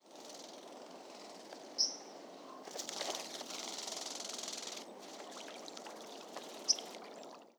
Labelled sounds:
White-throated Dipper (Cinclus cinclus)
- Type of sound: flight call
- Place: Holmsund, Västerbottens län, Sweden
- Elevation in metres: 0
- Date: 2019-01-07 09:00
- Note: Composite of two tracks